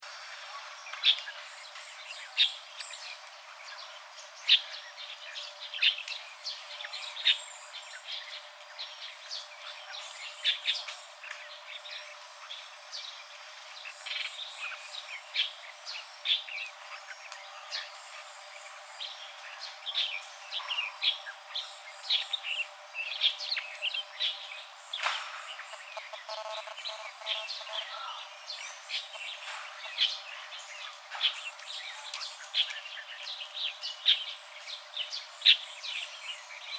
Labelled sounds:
Light-vented Bulbul (Pycnonotus sinensis)
- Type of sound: call
- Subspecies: sinensis
- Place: Sun Yat-sen University, Guangzhou Shi, Guangdong Sheng, China
- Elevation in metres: 20
- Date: 2014-08-13 08:00